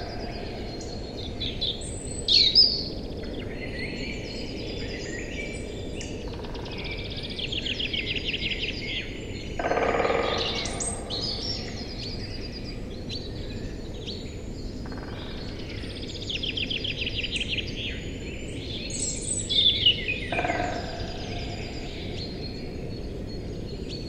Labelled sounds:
Great Spotted Woodpecker (Dendrocopos major)
- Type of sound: drumming